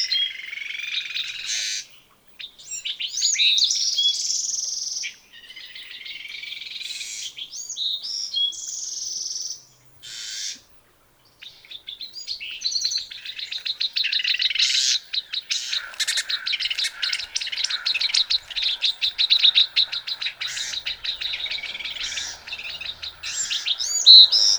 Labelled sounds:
Bewick's Wren (Thryomanes bewickii)